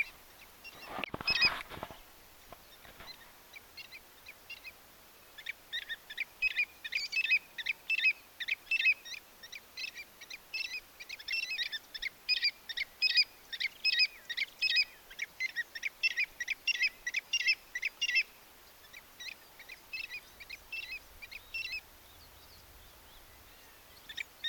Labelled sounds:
Orange River Francolin (Scleroptila gutturalis)
- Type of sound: call